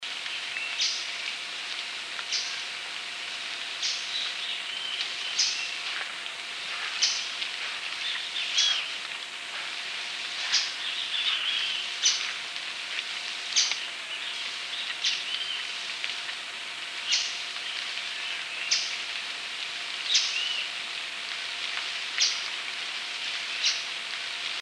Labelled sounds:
Buff-browed Foliage-gleaner (Syndactyla rufosuperciliata)
- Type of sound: call
- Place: Ibiúna, São Paulo, Brazil
- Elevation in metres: 860
- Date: 1991-01-27 16:00